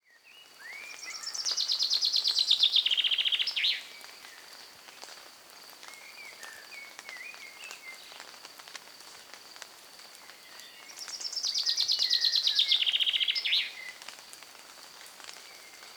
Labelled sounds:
Common Chaffinch (Fringilla coelebs)
- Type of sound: song
- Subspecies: coelebs
- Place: Arzenc-d'Apcher, Lozère, Languedoc-Roussillon Midi-Pyrénées, France
- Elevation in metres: 1100
- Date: 2016-06-04 19:45